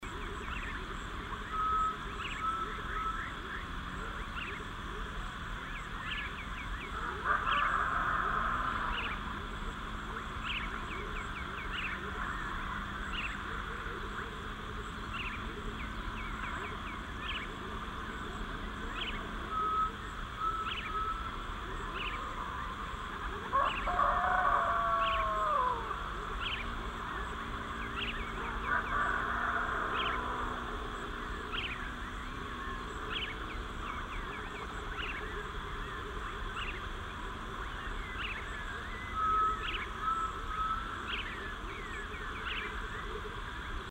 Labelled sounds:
Undulated Tinamou (Crypturellus undulatus)
- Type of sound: Song
- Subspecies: yapura
- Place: dawn Colombia Finca La Pradera, Parroquia Remolinos, Municipio Puerto Lopez, Meta, Colombia
- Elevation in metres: 400
- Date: 2000-04-18